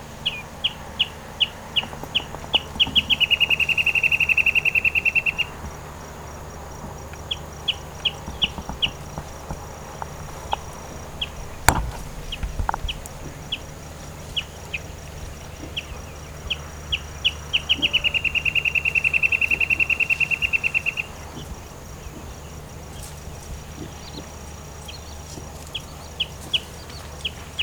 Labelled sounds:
Reed Parrotbill (Calamornis heudei)
- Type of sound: song